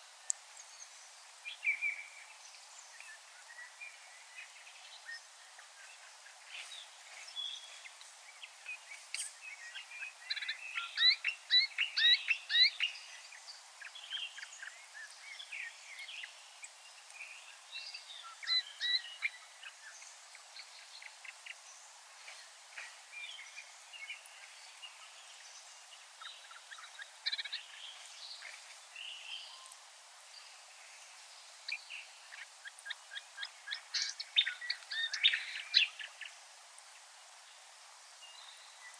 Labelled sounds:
Marsh Warbler (Acrocephalus palustris)
- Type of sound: song